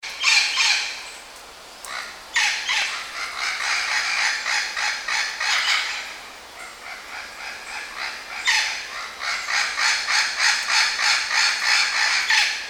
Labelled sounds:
Orange-winged Amazon (Amazona amazonica)
- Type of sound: canto
- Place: Floresta do Crasto, Santa Luzia do Itanhy-SE, Sergipe, Brazil
- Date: 2015-10-03 08:35
- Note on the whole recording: remarks:Postei isso sem confirmar??; habitat:Mata Úmida; recorder:Sony PCM-M10; microphone:Não; volume setting:5.; weather:Ensolarado